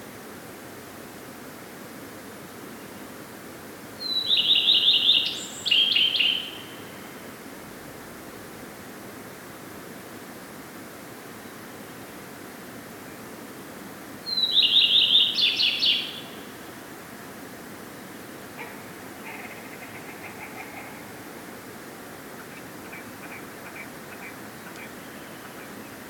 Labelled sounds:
Common Redstart (Phoenicurus phoenicurus)
- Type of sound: song